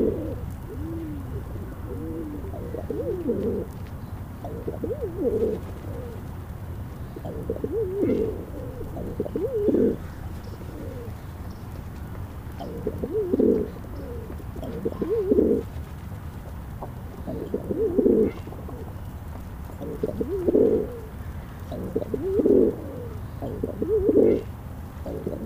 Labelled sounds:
Rock Dove (Columba livia)
- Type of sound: song